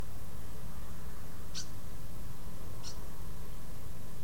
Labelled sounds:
Common Starling (Sturnus vulgaris)
- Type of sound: flight call, nocturnal flight call
- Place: Bempton, East Riding of Yorkshire, England, United Kingdom
- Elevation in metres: 70
- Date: 2022-11-05 01:25